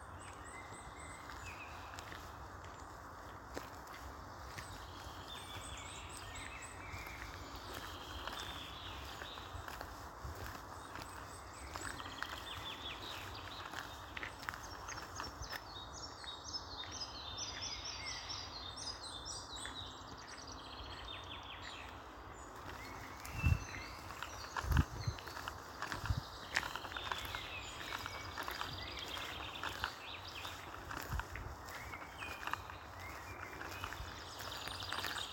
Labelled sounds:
Red-breasted Flycatcher (Ficedula parva)
- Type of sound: song